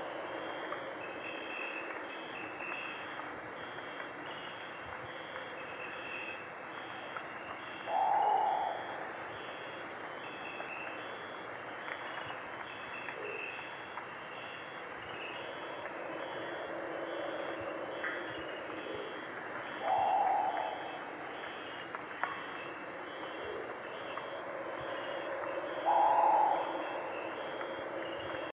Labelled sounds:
Great Potoo (Nyctibius grandis)
- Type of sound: song